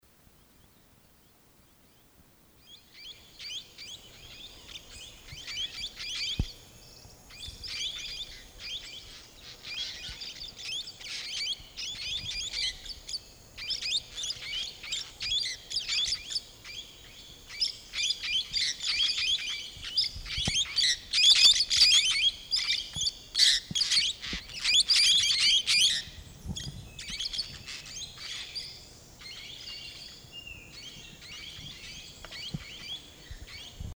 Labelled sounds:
Blue-headed Parrot (Pionus menstruus)
- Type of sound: call
- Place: 17km NW Pedro Vicente Maldonado, Pichincha, Ecuador
- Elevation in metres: 370
- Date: 1997-07-16 08:30
- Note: Mixed flock of Pyrilia pulchra (higher, squeaky calls) and this species (slightly lower, rising calls) flying over tall, humid secondary forest